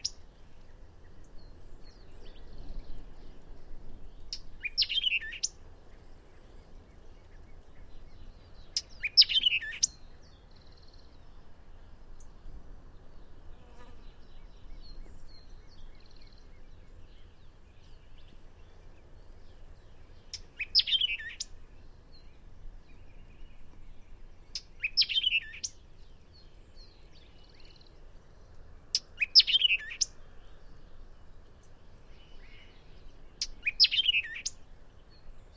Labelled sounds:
White-eyed Vireo (Vireo griseus)
- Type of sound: song